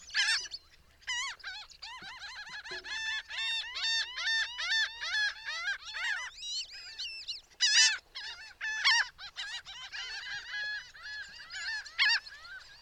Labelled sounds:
Laughing Gull (Leucophaeus atricilla)
- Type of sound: song
- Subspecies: megalopterus
- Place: Paredones, Ahome, Sinaloa, Mexico
- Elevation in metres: 0
- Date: 2020-07-01 09:00